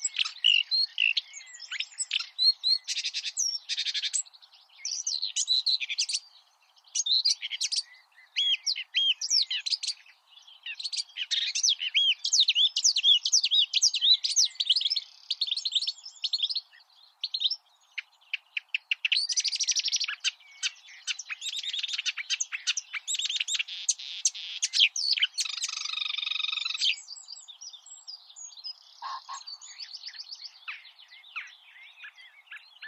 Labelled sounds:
Marsh Warbler (Acrocephalus palustris)
- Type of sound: song